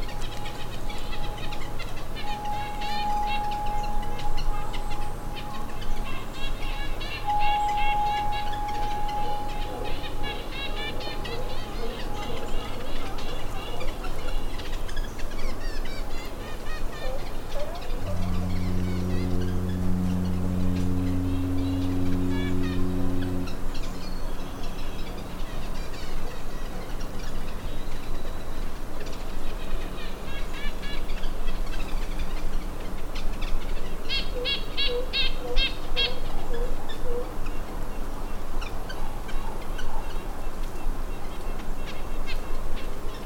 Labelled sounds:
Red-breasted Nuthatch (Sitta canadensis)
- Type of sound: call